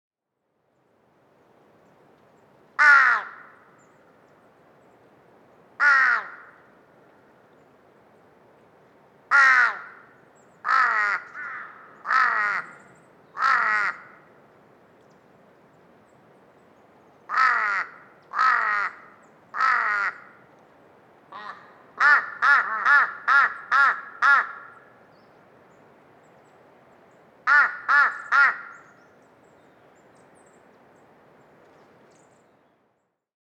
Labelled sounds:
Large-billed Crow (Corvus macrorhynchos)
- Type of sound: call
- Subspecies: intermedius
- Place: near Mangengoth, Helambu region, Nepal
- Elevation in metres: 3300
- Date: 2023-03-09 09:30